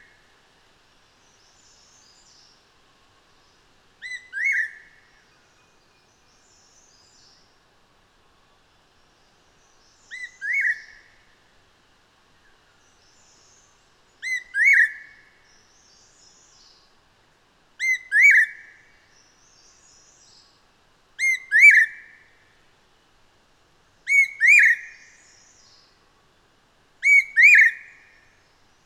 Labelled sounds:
Common Hawk-Cuckoo (Hierococcyx varius)
- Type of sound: call